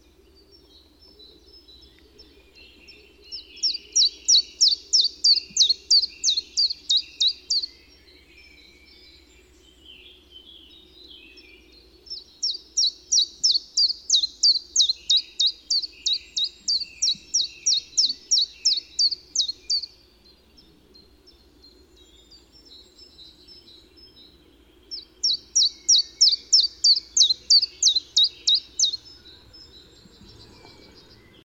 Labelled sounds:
Common Chiffchaff (Phylloscopus collybita)
- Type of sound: song